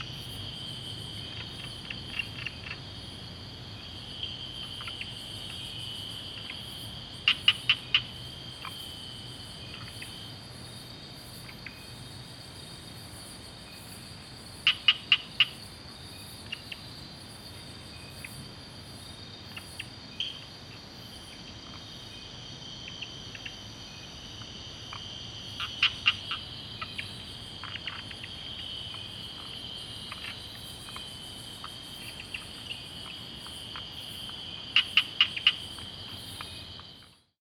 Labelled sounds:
Nicobar Island Frog (Hylarana nicobariensis)
- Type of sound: advertisement call